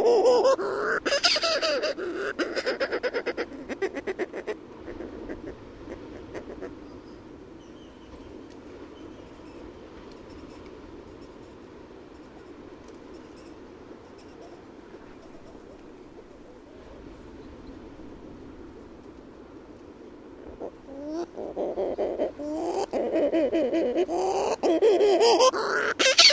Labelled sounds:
Short-tailed Shearwater (Ardenna tenuirostris)
- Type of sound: call